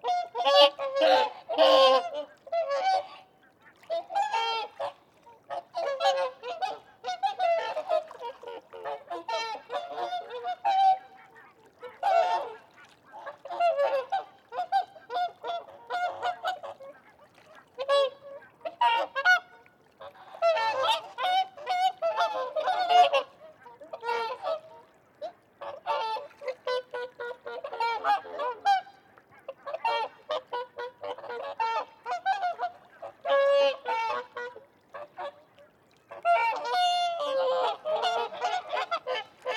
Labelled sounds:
Whooper Swan (Cygnus cygnus)
- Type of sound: call